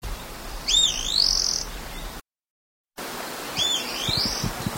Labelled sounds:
Golden-browed Chat-Tyrant (Silvicultrix pulchella)
- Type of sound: call
- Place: Río Cedruni, Cotapata NP, La Paz, Bolivia
- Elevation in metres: 2000
- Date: 1999-09-17 12:54
- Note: First call after playback. At ca. 2500 m